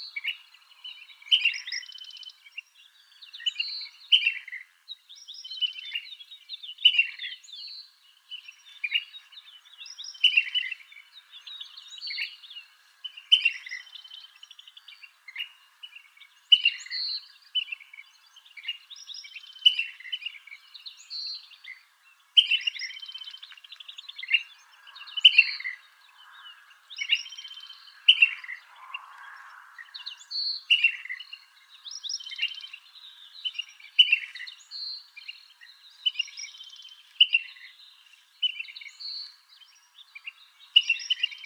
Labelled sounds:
Ash-throated Flycatcher (Myiarchus cinerascens)
- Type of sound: dawn song